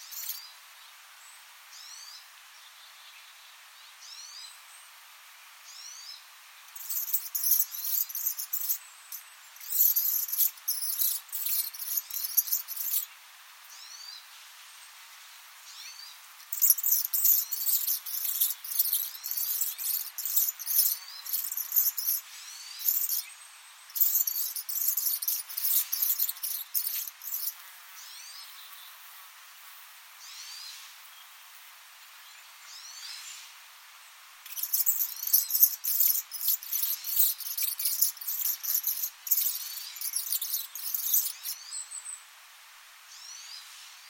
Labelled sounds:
Anna's Hummingbird (Calypte anna)
- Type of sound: song